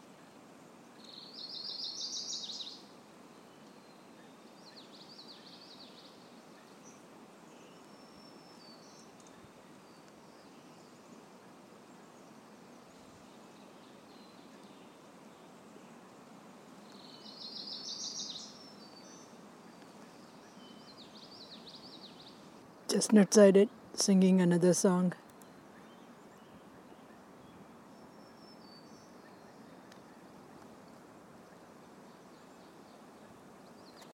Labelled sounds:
Chestnut-sided Warbler (Setophaga pensylvanica)